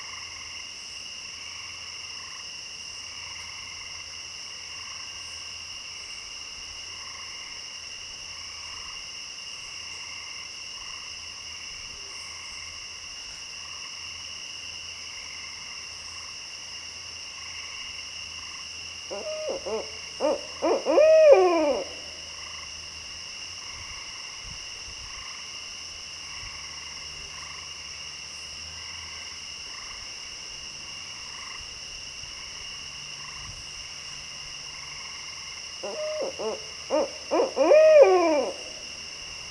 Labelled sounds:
Barred Owl (Strix varia)